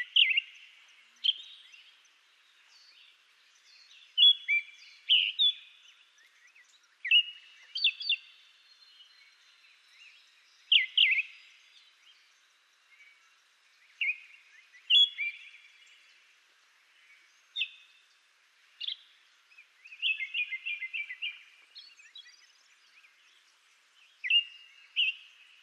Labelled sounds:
Black Thrush (Turdus infuscatus)
- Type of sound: song